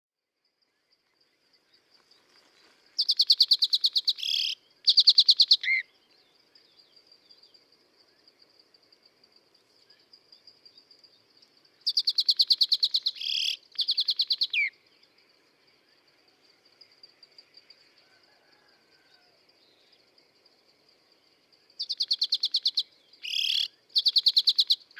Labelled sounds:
Littoral Rock Thrush (Monticola imerina)
- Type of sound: song
- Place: Anakao Ocean Lodge, Madagascar
- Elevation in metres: 10
- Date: 2015-11-07 04:49